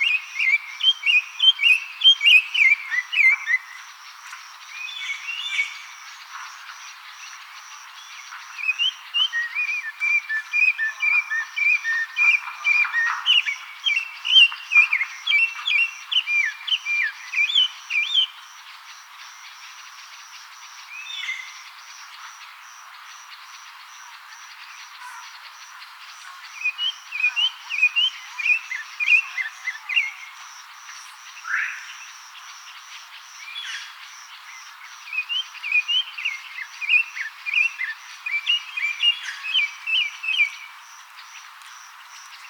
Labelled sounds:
African Thrush (Turdus pelios)
- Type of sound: song